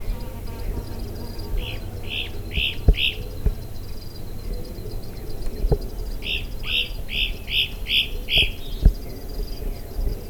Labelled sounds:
Black-billed Scythebill (Campylorhamphus falcularius)
- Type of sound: song
- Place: Manoel Vitorino, State of Bahia, Brazil
- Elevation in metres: 700
- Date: 2020-02-03 07:00